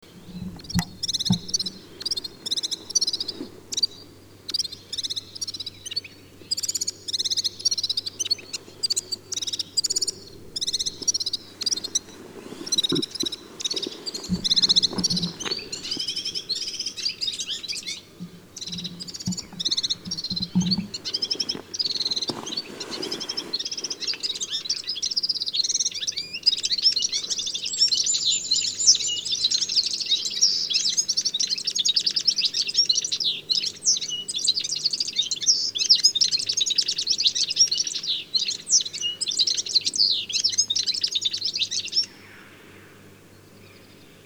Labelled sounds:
Red-fronted Serin (Serinus pusillus)
- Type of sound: song
- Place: Demirkazık, Çamardı, Nigde, Turkey
- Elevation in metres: 1800
- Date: 2000-05-11 11:30